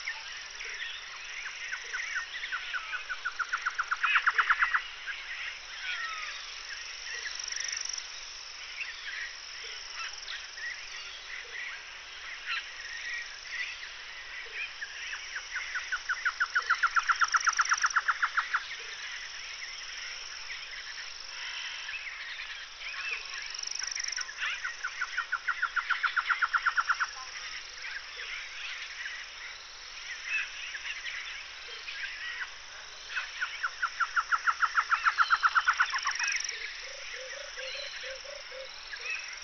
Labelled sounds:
Citreoline Trogon (Trogon citreolus)
- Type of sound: song
- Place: Benito Juarez Park (near San Pedro Huamelula), San Pedro Huamelula, Oaxaca, Mexico
- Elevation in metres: 80
- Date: 2013-07-31 14:41